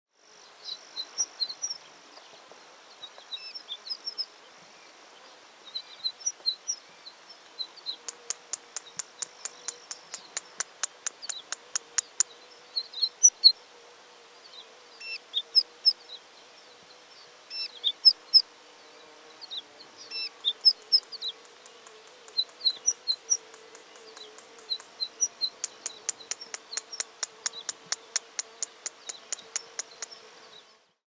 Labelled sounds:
Wing-snapping Cisticola (Cisticola ayresii)